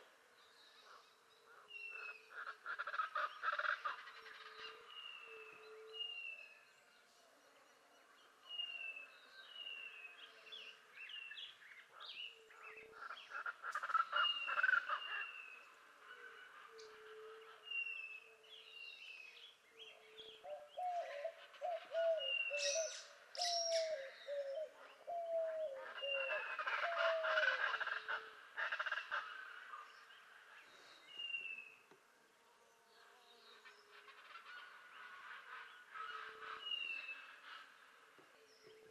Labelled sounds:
Rufous-backed Thrush (Turdus rufopalliatus)
- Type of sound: call